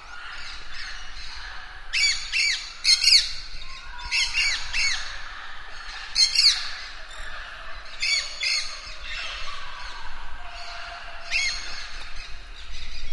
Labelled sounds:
Dusky-headed Parakeet (Aratinga weddellii)
- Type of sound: call